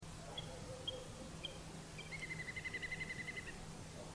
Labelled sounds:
Little Grebe (Tachybaptus ruficollis)
- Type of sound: nocturnal flight call
- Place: Arrondissement de Die (near Aucelon), Drôme, Auvergne-Rhône-Alpes, France
- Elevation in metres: 1300
- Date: 2023-03-21 01:30